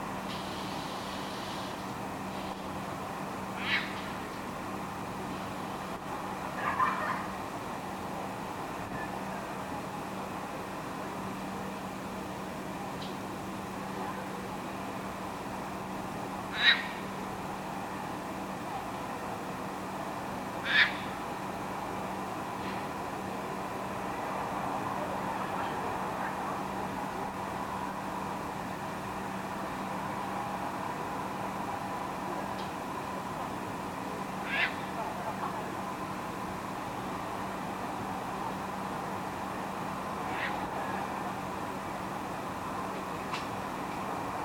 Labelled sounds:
Caspian Tern (Hydroprogne caspia)
- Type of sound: nocturnal flight call